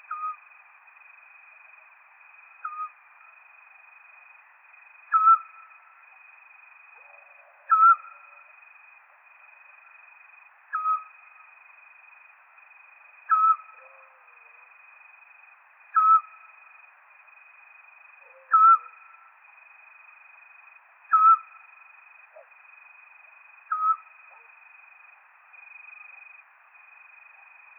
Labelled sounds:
Eurasian Scops Owl (Otus scops)
- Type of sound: song